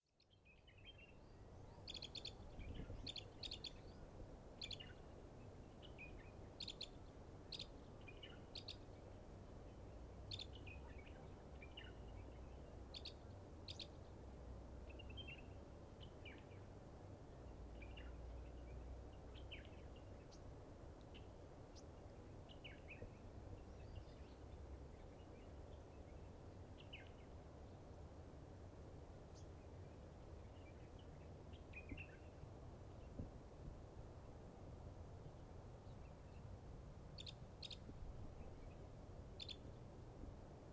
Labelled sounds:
Arabian Green Bee-eater (Merops cyanophrys)
- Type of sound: call, flight call
- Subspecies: muscatensis
- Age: juvenile
- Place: Lulu Island, Abu Dhabi, United Arab Emirates
- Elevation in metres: 0
- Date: 2016-09-23 08:30
- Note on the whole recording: Juvenile bird perched on tree just overhead. Giving rather quiet contact calls intermittently and finally flight call when took off. Longest pauses between bursts of calling cut out